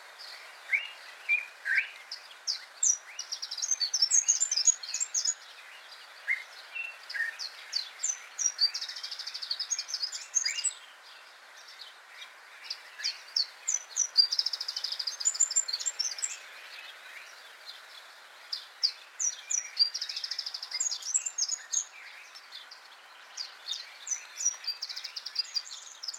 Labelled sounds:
Purple-banded Sunbird (Cinnyris bifasciatus)
- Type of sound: song